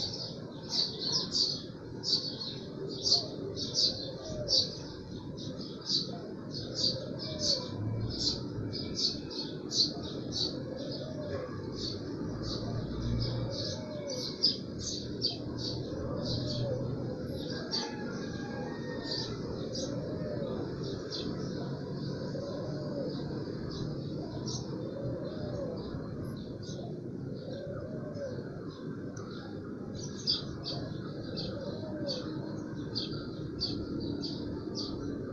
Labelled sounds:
African Collared Dove (Streptopelia roseogrisea)
- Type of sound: song